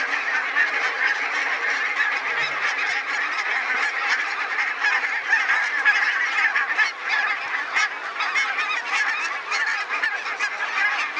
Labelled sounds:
Barnacle Goose (Branta leucopsis)
- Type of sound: flight call